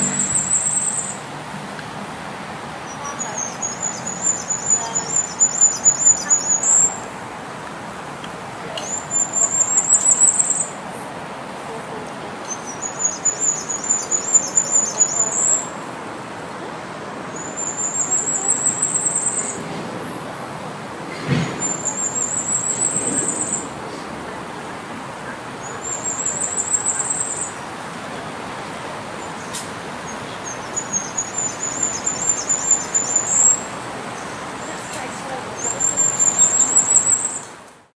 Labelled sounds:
Common Firecrest (Regulus ignicapilla)
- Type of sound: song